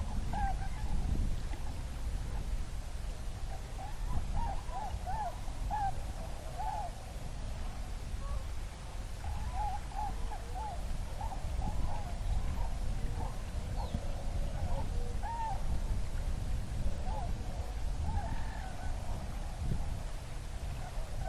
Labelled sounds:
Tundra Swan (Cygnus columbianus)
- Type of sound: call